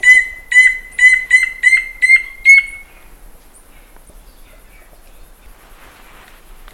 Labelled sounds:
Chestnut-naped Antpitta (Grallaria nuchalis)
- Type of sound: song
- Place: Santa Rosa de Cabal, Risaralda, Colombia
- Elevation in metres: 2100
- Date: 2016-02-01 09:00